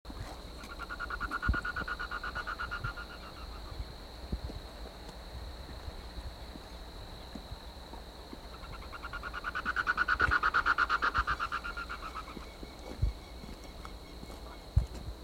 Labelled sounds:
Noble Snipe (Gallinago nobilis)
- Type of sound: roding display
- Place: Yanayacu Biological Station, Cosanga Valley, Ecuador
- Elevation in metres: 2100
- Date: 2012-07-07
- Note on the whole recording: the roding aerial display began after playback of this same species' call from the ground